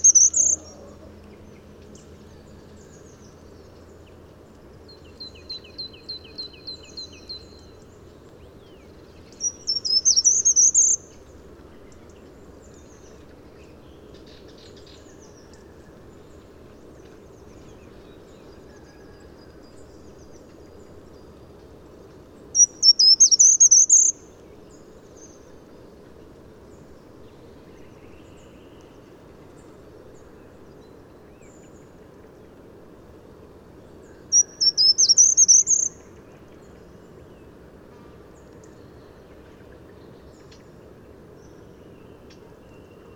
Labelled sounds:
Short-toed Treecreeper (Certhia brachydactyla)
- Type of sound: song